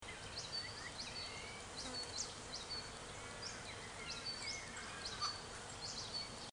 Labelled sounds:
Eastern Spinebill (Acanthorhynchus tenuirostris)
- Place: Lyonville, Hepburn Shire, Victoria, Australia
- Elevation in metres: 720
- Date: 2020-12-14 07:30
- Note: Recording cut from a 55 second Audiomoth recording, otherwise no editing involved. Site of Audiomoth deployment is a remnant of Sedgy Riparian Woodland (EVC 198) on private land adjoining Wombat State Forest, Lyonville, Victoria